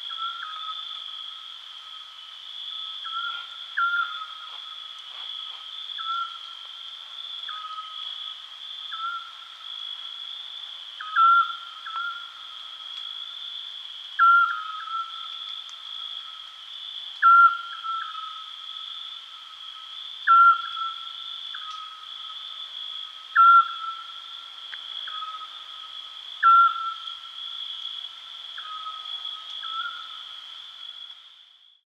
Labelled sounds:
Eurasian Scops Owl (Otus scops)
- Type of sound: song